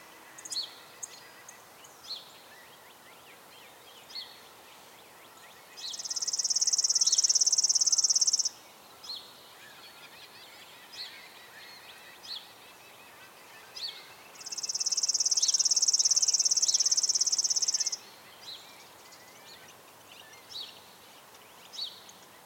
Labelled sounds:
Chipping Sparrow (Spizella passerina)
- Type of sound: song